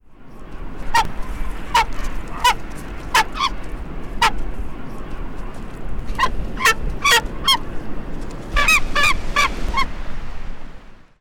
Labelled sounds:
Brown Skua (Stercorarius antarcticus)
- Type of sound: call
- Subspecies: lonnbergi
- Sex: female, male
- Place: Sandy Bay, Macquarie Island, Australia
- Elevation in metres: 10
- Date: 2017-11-19 13:30
- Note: Recording equipment: Marantz PMD-661 mkIII / Sennheiser ME 67 Recording modified with Audacity 2.2.0: - normalized (-10 dB) - fade in/fade out